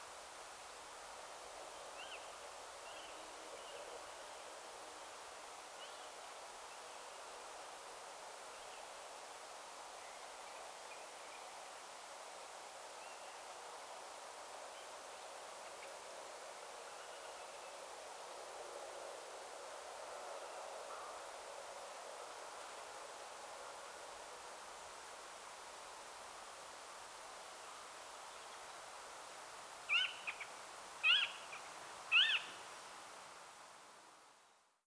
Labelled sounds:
Western Marsh Harrier (Circus aeruginosus)